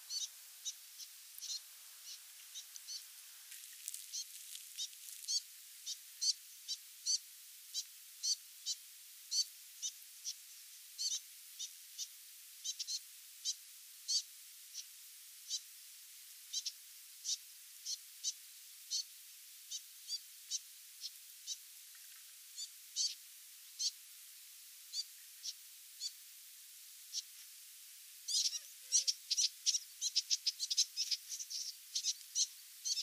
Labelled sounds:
Common Whitethroat (Curruca communis)
- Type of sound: begging call